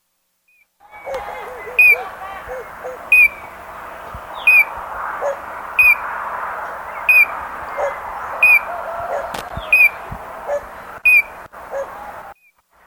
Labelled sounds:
Collared Crescentchest (Melanopareia torquata)
- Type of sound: song
- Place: Chapada dos Guimaraes, MT, Brazil
- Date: 2010-09-16 06:25